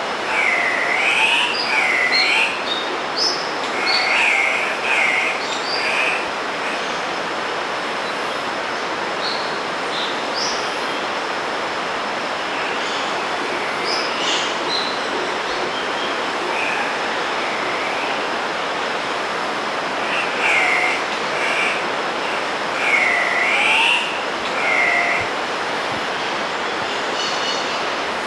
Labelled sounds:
Andean Cock-of-the-rock (Rupicola peruvianus)